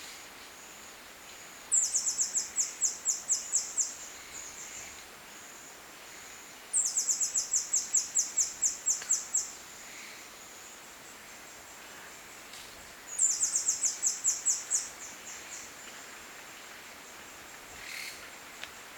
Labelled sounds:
White-chinned Sapphire (Chlorestes cyanus)
- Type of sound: song